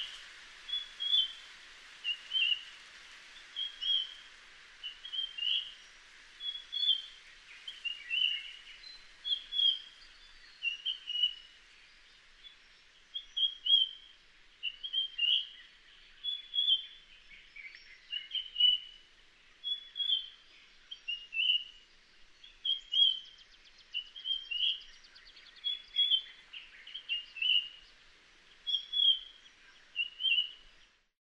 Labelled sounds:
White-starred Robin (Pogonocichla stellata)
- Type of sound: song